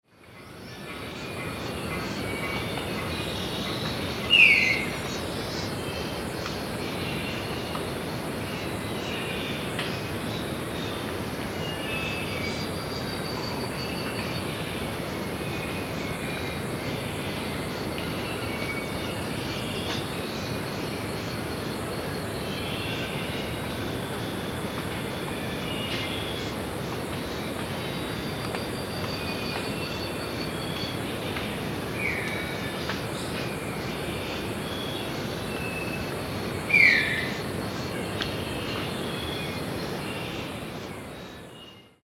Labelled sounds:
Olive-backed Woodcreeper (Xiphorhynchus triangularis)
- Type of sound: call
- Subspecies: triangularis
- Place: Morona-Santiago: w-slope Cord. de Cutucú, Ecuador
- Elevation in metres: 1350
- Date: 2002-08-23 06:25